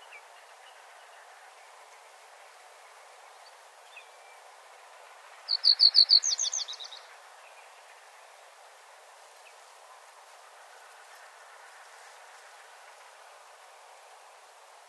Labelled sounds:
Common Reed Bunting (Emberiza schoeniclus)
- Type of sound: song